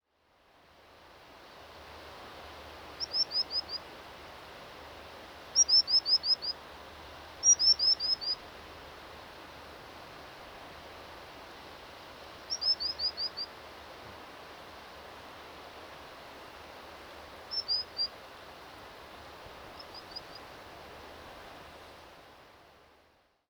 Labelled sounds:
Common Sandpiper (Actitis hypoleucos)
- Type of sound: nocturnal flight call
- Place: Jiuduansha Wetland National Nature Reserve, Shanghai, China
- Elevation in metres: 0
- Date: 2023-09-08 00:00